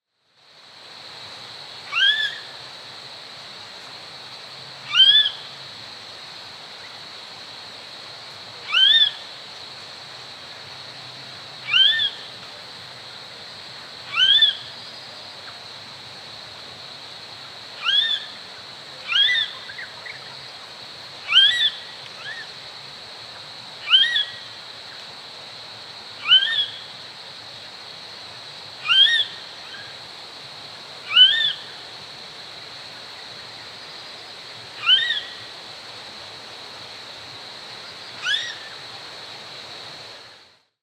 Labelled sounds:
Blue-faced Honeyeater (Entomyzon cyanotis)
- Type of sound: call
- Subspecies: griseigularis
- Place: Artemis Station, Queensland, Australia
- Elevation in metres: 110
- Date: 2018-08-27 18:00
- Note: Calls at dusk